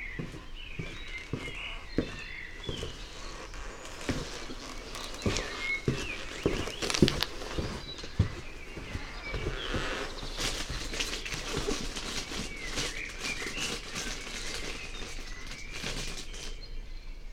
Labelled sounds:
Common Blackbird (Turdus merula)
- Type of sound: song